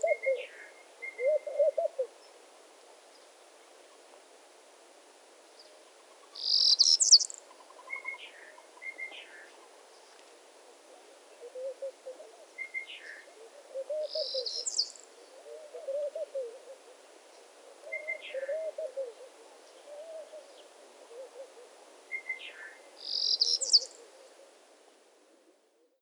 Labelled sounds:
Cinnamon-breasted Bunting (Emberiza tahapisi)
- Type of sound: call